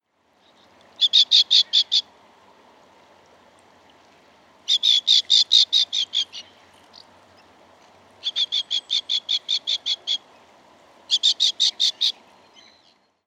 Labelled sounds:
Arctic Tern (Sterna paradisaea)
- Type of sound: begging call
- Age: juvenile
- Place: Umeå stad, Västerbottens län, Sweden
- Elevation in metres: 10
- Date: 2020-07-25 14:30